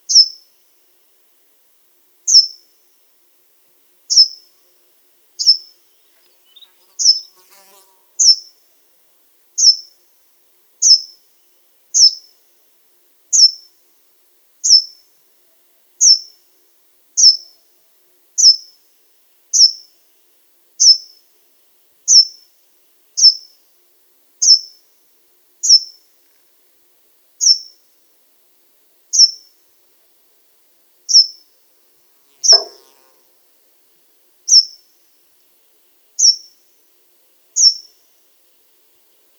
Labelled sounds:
Brambling (Fringilla montifringilla)
- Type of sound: call